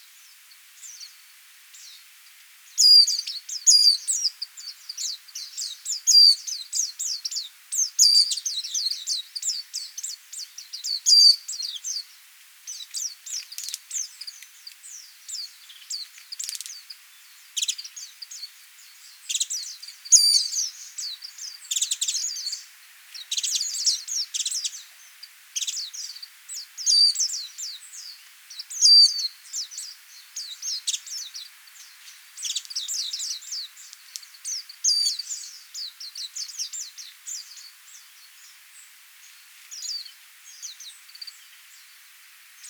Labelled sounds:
Warbling White-eye (Zosterops japonicus)
- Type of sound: call
- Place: Sokobara Reservoir, Ishigaki, Japan
- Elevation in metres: 70
- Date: 2017-03-18 14:00